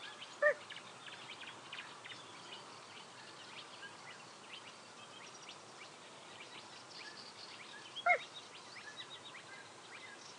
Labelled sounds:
Little Crake (Zapornia parva)
- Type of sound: song